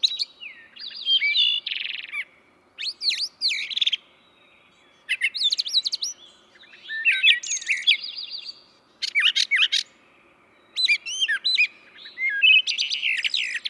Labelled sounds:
Brown Thrasher (Toxostoma rufum)